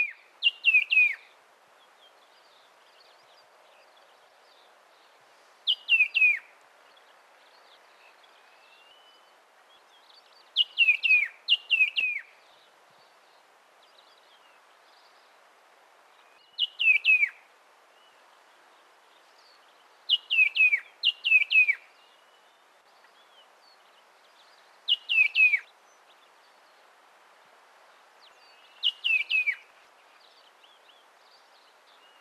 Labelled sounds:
Grey Tit (Melaniparus afer)
- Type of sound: song